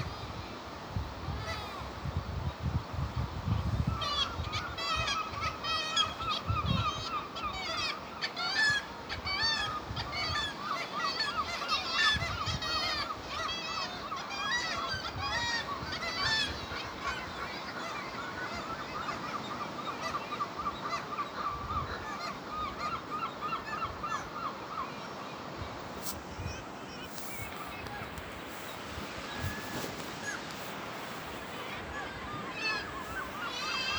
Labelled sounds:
Black-legged Kittiwake (Rissa tridactyla)
- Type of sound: call